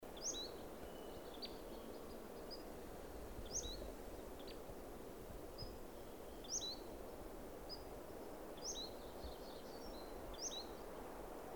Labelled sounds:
Pacific-slope Flycatcher (Empidonax difficilis)
- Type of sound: song
- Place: Observatorio area, Sierra San Pedro Martir, Baja California, Mexico
- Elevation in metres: 2400
- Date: 2001-06-16
- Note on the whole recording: dawn song like vocalizations mid-morning, mpn